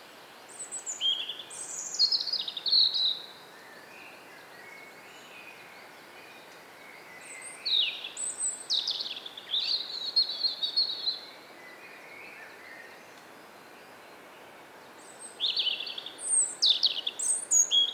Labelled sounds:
European Robin (Erithacus rubecula)
- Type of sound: song